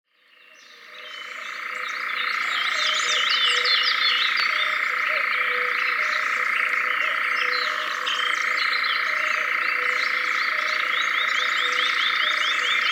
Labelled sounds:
European Nightjar (Caprimulgus europaeus)
- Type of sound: call, song
- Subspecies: europaeus
- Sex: male
- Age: adult
- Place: Gmina Stary Brus (near Kołacze), włodawski, lubelskie, Poland
- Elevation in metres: 160
- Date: 2020-06-06 04:40
- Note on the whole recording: In the background howling pack of wolves best hearing from 0:57.603 and 1:27.376